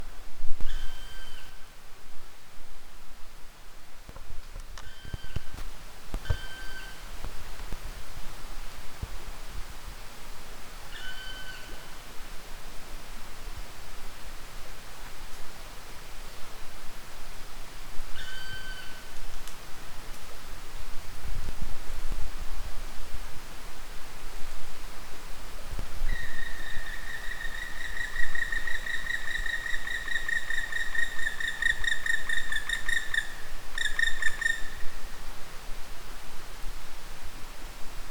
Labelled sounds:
Black Woodpecker (Dryocopus martius)
- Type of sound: call, flight call
- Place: Mojstrana, Municipality of Kranjska Gora, Jesenice, Slovenia
- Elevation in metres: 1000
- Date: 2015-09-19 09:30